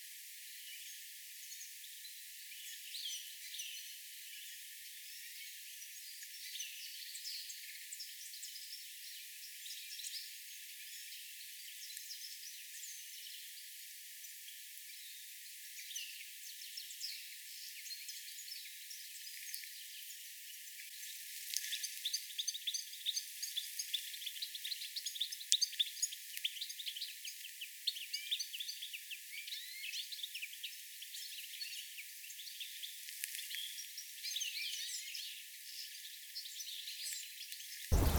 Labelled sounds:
European Goldfinch (Carduelis carduelis)